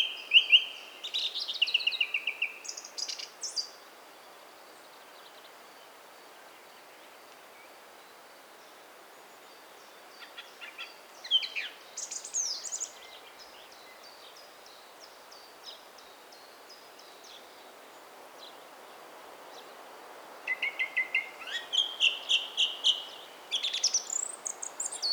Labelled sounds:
Song Thrush (Turdus philomelos)
- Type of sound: song